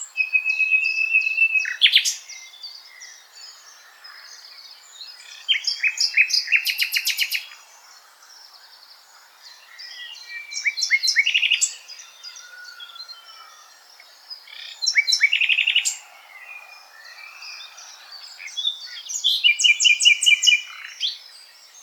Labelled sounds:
Common Nightingale (Luscinia megarhynchos)
- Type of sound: song